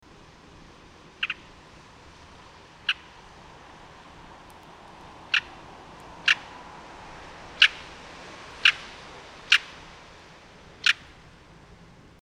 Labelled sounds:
Cobb's Wren (Troglodytes cobbi)
- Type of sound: call
- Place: Carcass Island, Falkland Islands, United Kingdom
- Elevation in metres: 10
- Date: 2015-02-07 17:10
- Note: natural vocalization; calls from the same bird as in XC254442